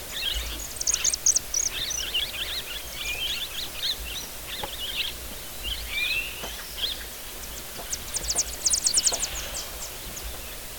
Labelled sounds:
Vaux's Swift (Chaetura vauxi)
- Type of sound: flight call
- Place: Bajo Gloria, Genesis II Natural Area, Costa Rica
- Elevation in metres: 2300
- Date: 1992-03-25